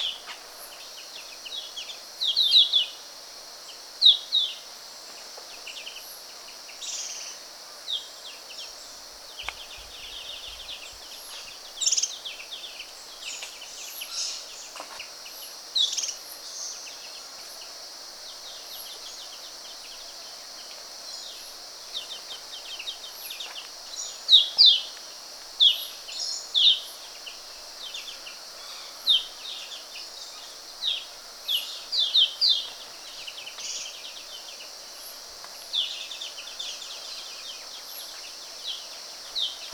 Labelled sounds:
Yellow-throated White-eye (Zosterops metcalfii)
- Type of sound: call